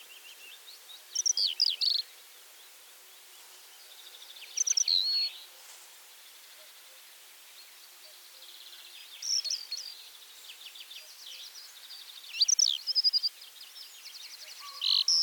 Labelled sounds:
Eurasian Skylark (Alauda arvensis)
- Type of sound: subsong
- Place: De Zoom - Kalmthoutse Heide (near Kalmthout), Antwerpen, Vlaanderen, Belgium
- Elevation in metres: 30
- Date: 2019-06-22 00:00